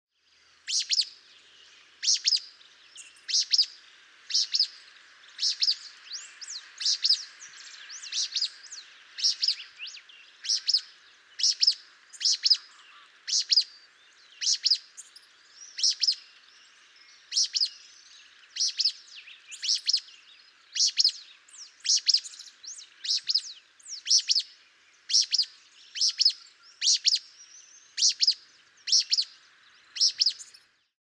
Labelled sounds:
Pale-breasted Spinetail (Synallaxis albescens)